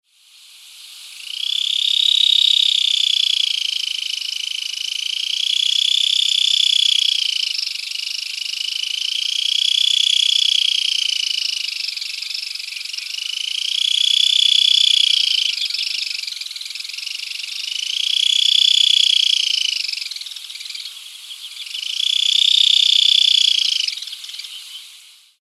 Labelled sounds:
Des Murs's Wiretail (Sylviorthorhynchus desmurii)
- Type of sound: song
- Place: PN Lago Puelo, Chubut, Argentina